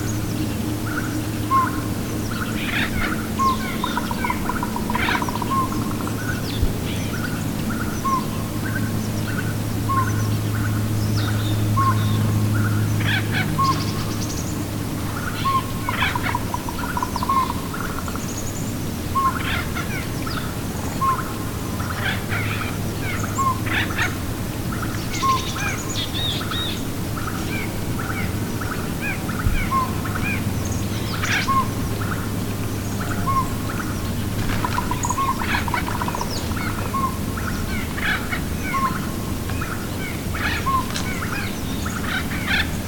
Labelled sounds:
Northern Pygmy Owl (Glaucidium californicum)
- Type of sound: call